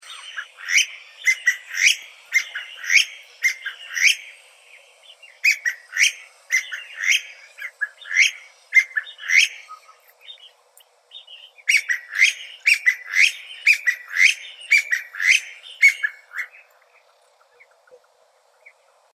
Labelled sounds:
Chinese Bamboo Partridge (Bambusicola thoracicus)
- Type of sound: song
- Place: Shenzhen, Guangdong, China
- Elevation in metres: 130
- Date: 2023-05-20 09:40